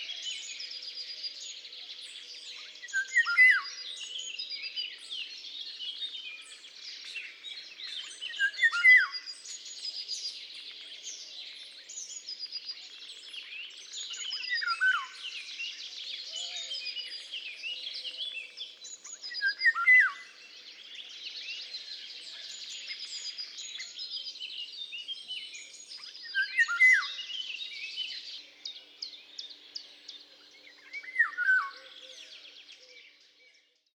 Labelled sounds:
Eurasian Golden Oriole (Oriolus oriolus)
- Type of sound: song